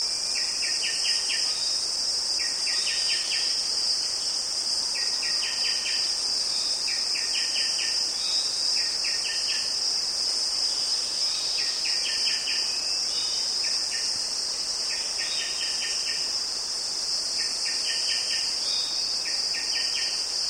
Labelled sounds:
Pin-striped Tit-Babbler (Mixornis gularis)
- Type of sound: song
- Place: Vu Qang, Ha Tinh Province, Vietnam
- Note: Previously published on AVoCet as AV5246. Certainty: 100%. ID determined by: not specifically indicated; recordist normally sees birds recorded and indicates if any question; familiar. GPS: Threatened Birds of Asia. staccato call Recorded June 8-12, 1994